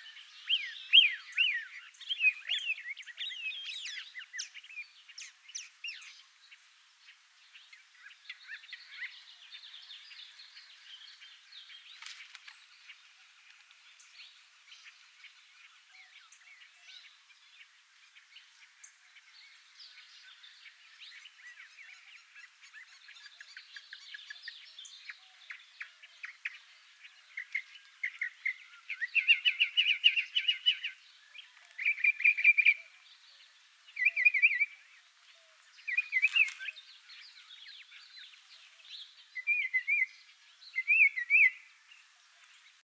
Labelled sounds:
Northern Mockingbird (Mimus polyglottos)
- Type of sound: song